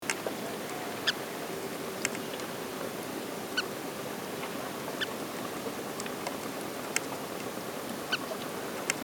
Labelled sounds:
Ruddy Turnstone (Arenaria interpres)
- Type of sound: call
- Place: Kalamb beach, Nala Sopara, Thane, Maharashtra, India
- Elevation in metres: 0
- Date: 2014-03-20 10:00